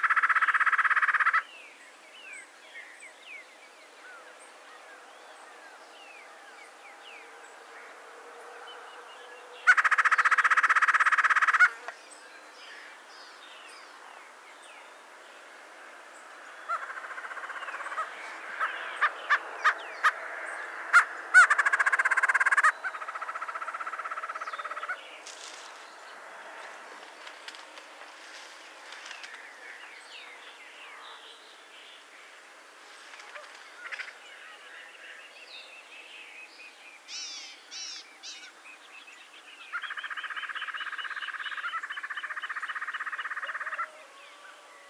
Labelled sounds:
Collared Antshrike (Thamnophilus bernardi)
- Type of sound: song